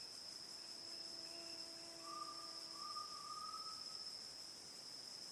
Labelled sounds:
Undulated Tinamou (Crypturellus undulatus)
- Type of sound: song
- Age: adult
- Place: Fazenda São Miguel, Itajá, Goiás, Brazil
- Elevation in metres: 550
- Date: 2024-01-20 7:09
- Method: in the hand